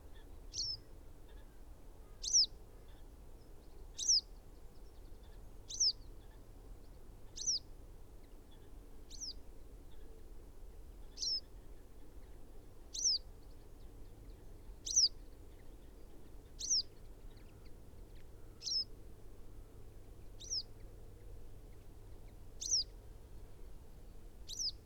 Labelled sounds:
Western Yellow Wagtail (Motacilla flava)